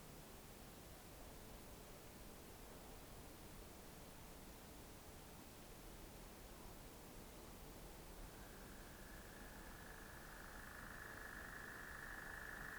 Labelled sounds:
European Nightjar (Caprimulgus europaeus)